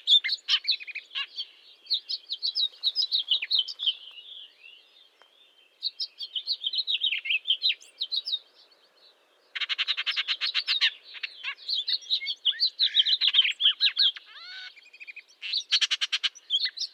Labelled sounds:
Bullock's Oriole (Icterus bullockii)